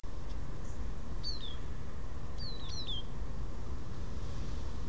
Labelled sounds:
Eurasian Siskin (Spinus spinus)
- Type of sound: flight call
- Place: Bempton, East Riding of Yorkshire, England, United Kingdom
- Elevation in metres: 70
- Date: 2022-11-26 06:30